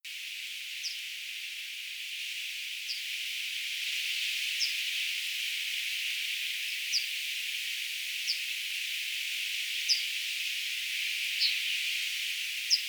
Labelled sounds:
Yellowhammer (Emberiza citrinella)
- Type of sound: call
- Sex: male
- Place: Gedser Odde, Gedser Point, most southern point of Scandinavia, Denmark
- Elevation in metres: 8
- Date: 2019-03-02 09:41
- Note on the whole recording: Volume increase and high pass filter applied using Audacity. Another group of three males